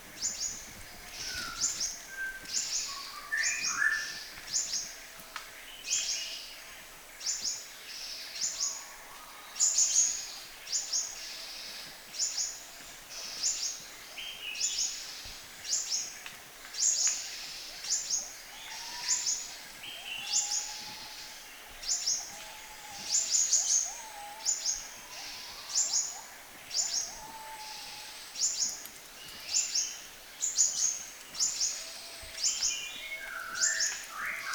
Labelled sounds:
Crimson Sunbird (Aethopyga siparaja)
- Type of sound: song